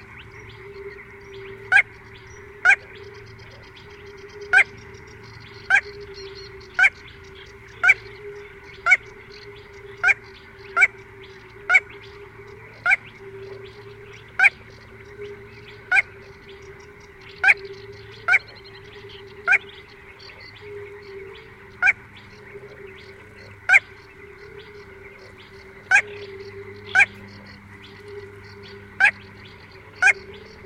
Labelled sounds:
Little Crake (Zapornia parva)
- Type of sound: call